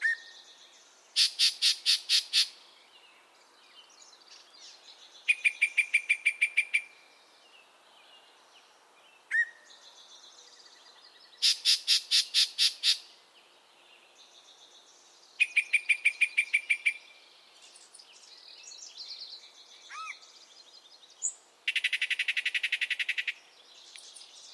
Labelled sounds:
Yellow-breasted Chat (Icteria virens)
- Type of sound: song